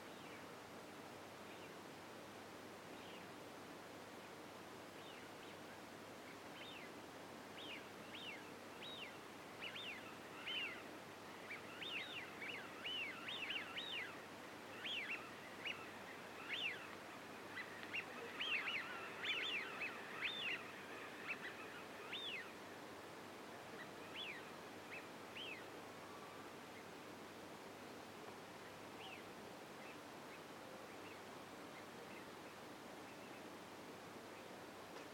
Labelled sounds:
Eurasian Wigeon (Mareca penelope)
- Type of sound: flight call
- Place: Great Britain (near Bangor), Gwynedd, Wales, United Kingdom
- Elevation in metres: 60
- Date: 2021-03-22 01:00